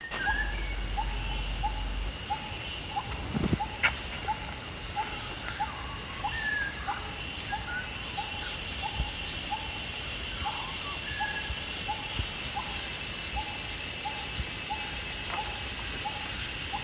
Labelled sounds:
Malabar Barbet (Psilopogon malabaricus)
- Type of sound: call
- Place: Coimbatore, Tamil Nadu, India
- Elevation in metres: 750
- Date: 2019-07-27 18:00
- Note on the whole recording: Bird calling somewhere high up from the canopy. Only Malabar barbets and White-cheeked barbets were seen in the area during the period. (Yu Yureka2/RecForge II/Ocenaudio)